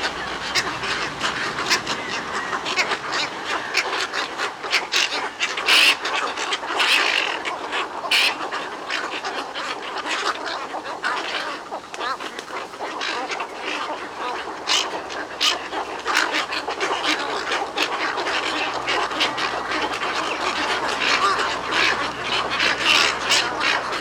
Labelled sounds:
Western Cattle Egret (Bubulcus ibis)